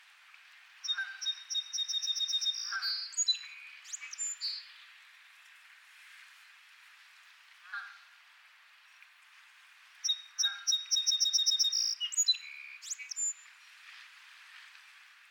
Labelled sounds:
Song Sparrow (Melospiza melodia)
- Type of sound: song